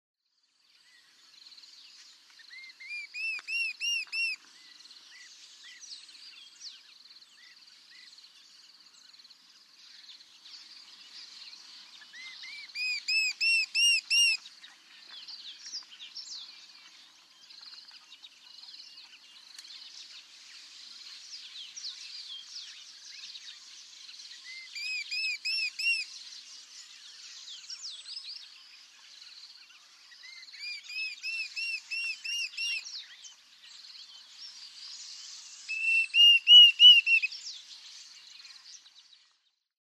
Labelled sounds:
Diederik Cuckoo (Chrysococcyx caprius)
- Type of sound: call, song
- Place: Muzi Pan, Kwazulu-Natal, South Africa
- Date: 2014-11-03 07:00